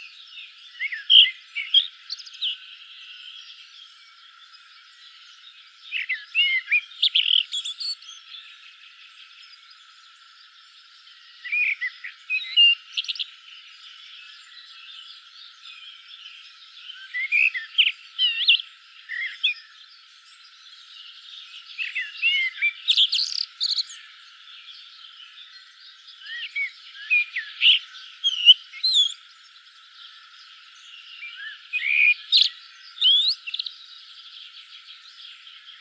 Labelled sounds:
Common Blackbird (Turdus merula)
- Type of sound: song